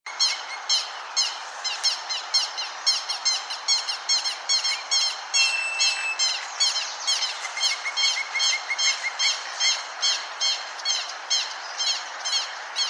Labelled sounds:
Southern Lapwing (Vanellus chilensis)
- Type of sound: song
- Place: Costa del Este, near Panama City, Panama
- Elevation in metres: 0
- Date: 2020-05-26 07:21
- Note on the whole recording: Three lapwings singing from out on the mudflats at low tide